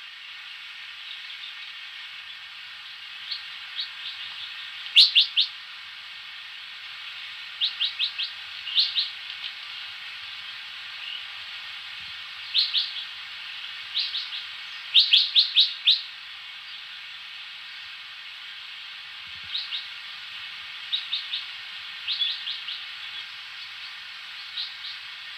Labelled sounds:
Black-capped Bulbul (Rubigula melanicterus)